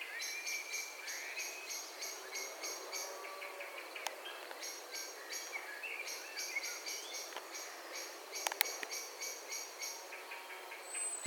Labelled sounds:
Common Blackbird (Turdus merula)